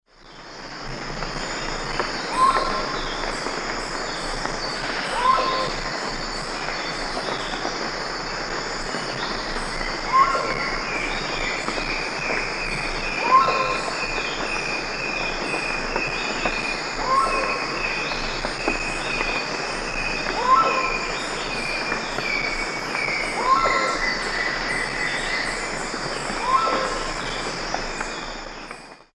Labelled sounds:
Crested Guan (Penelope purpurascens)
- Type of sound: call
- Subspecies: aequatorialis
- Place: Esmeraldas: Calle Manza, Río Chimbagal, Ecuador
- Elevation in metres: 200
- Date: 1998-07-30